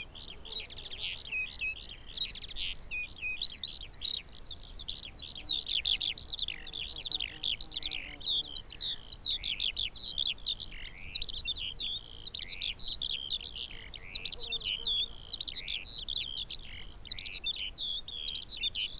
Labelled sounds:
Eurasian Skylark (Alauda arvensis)
- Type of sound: song